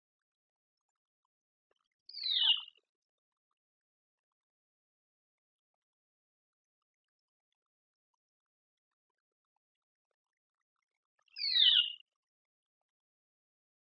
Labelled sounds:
Band-tailed Manakin (Pipra fasciicauda)
- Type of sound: song
- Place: P.A. Nova União, Araguatins, Tocantins, Brazil
- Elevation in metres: 150
- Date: 2014-06-30 09:00